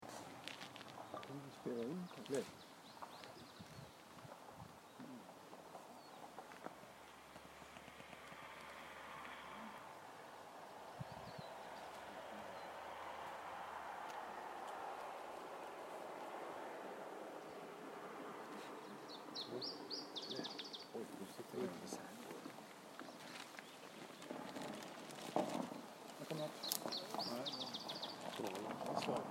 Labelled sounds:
Iberian Chiffchaff (Phylloscopus ibericus)
- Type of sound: song
- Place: Fulufjällsgården (near Mörkret), Älvdalen Municipality, Dalarnas län, Sweden
- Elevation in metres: 550
- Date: 2019-06-17 10:00